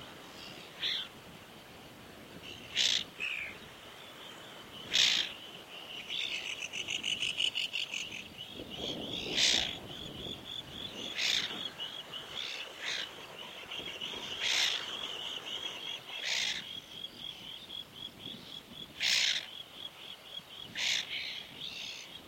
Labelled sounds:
Least Auklet (Aethia pusilla)
- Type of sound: call